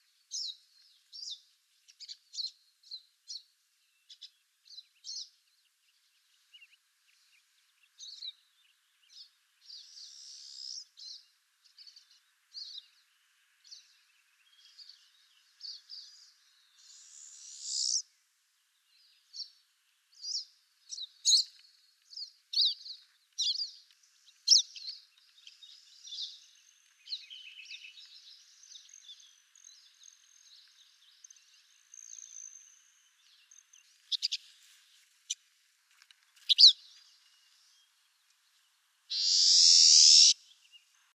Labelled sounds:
Pine Siskin (Spinus pinus)